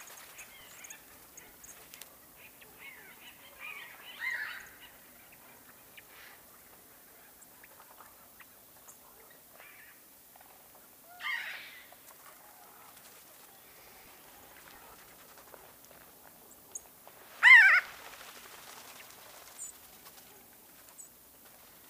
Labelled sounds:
Pinyon Jay (Gymnorhinus cyanocephalus)
- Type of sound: call